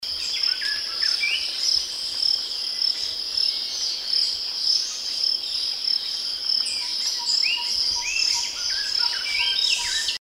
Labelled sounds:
Western Greenbul (Arizelocichla tephrolaema)
- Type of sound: song
- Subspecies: tephrolaema
- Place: Mount Cameroon, Cameroon
- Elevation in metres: 1100
- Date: 2012-03-27